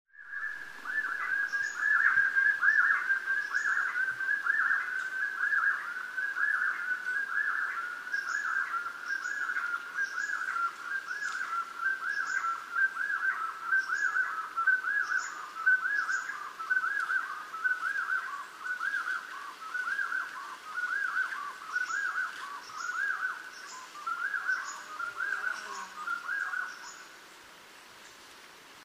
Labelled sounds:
Black-fronted Wood Quail (Odontophorus atrifrons)
- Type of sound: Song
- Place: Chamicero del Perijá Proaves Reserve, Cesar, Colombia
- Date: 2021-11-11 12:00